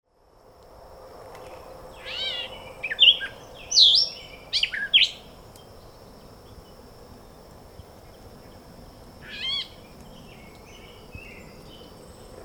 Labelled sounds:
Grey Catbird (Dumetella carolinensis)
- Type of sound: song
- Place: The Shack, North of Port Hope, Ontario, Canada
- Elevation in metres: 210
- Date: 2011-07-19 21:04